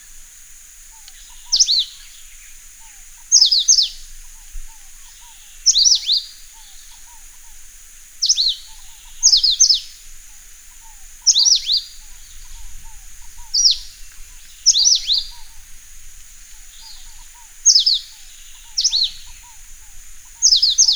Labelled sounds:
Coal-crested Finch (Charitospiza eucosma)
- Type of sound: canto